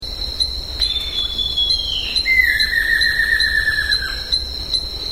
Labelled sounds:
Buff-throated Woodcreeper (Xiphorhynchus guttatus)
- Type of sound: call
- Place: Hotel El Puente, Villa Tunari, Cochabamba, Bolivia
- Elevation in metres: 350
- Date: 1994-03-19 7:00